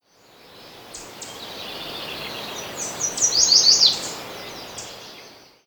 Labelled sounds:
American Yellow Warbler (Setophaga aestiva)
- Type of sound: song
- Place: Porcupine Creek, 6 km E of St. Marie, Valley County, Montana, United States
- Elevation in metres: 750
- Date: 2015-06-20
- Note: Field Number: MT2015 JRS 08b; song (x1); mature riparian forest